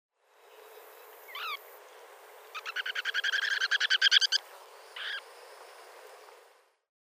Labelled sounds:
Semipalmated Sandpiper (Calidris pusilla)
- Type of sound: call
- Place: Biolab Road, Canaveral National Seashore, Brevard County, Florida, United States
- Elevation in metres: 0
- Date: 2013-07-25 13:09
- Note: two birds behaving aggressively towards each other